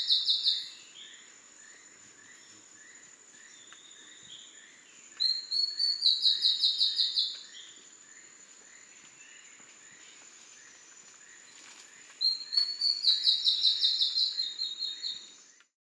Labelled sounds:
Dull-mantled Antbird (Sipia laemosticta)